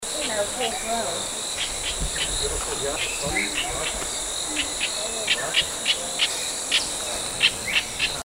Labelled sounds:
House Wren (Troglodytes aedon)
- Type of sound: call
- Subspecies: intermedius
- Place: Hotel Bougainvillea, San Jose, Costa Rica
- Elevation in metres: 1200
- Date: 2012-06-28